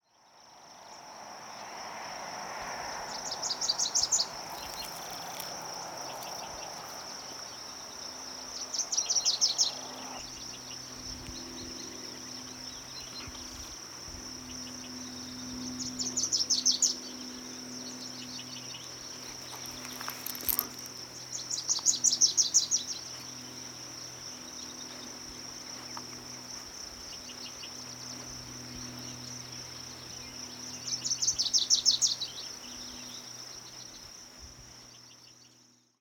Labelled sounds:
MacGillivray's Warbler (Geothlypis tolmiei)
- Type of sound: song
- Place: Left Hand Canyon Rd, Boulder Cty, Colorado, United States
- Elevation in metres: 1700
- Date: 2020-05-19 7:00